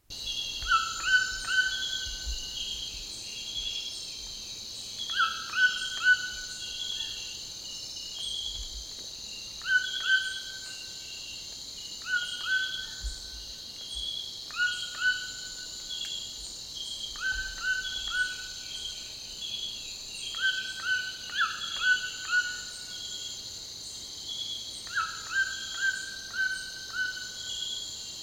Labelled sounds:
White-throated Toucan (Ramphastos tucanus)
- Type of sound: song
- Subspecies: cuvieri
- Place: PNN Chiribiquete, Solano, Caquetá, Colombia
- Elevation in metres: 350
- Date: 2000-11-01